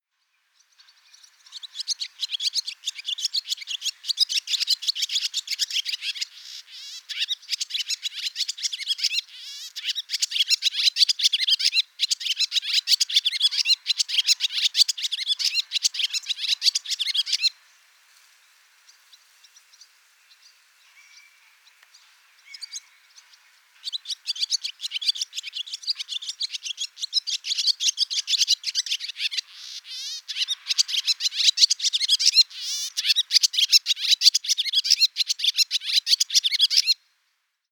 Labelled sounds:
Barn Swallow (Hirundo rustica)
- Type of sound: song
- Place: Verdal, Nord-Trøndelag, Norway
- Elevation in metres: 440
- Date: 2015-08-12 08:00
- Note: two birds together in flight